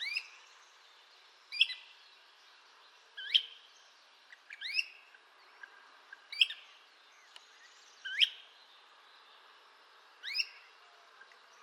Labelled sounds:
Nutting's Flycatcher (Myiarchus nuttingi)
- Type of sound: dawn song